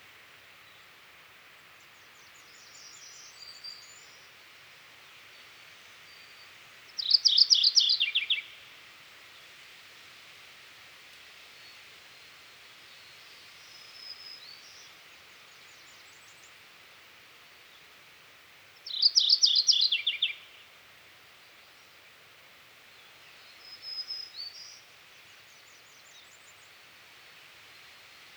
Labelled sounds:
Mourning Warbler (Geothlypis philadelphia)
- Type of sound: song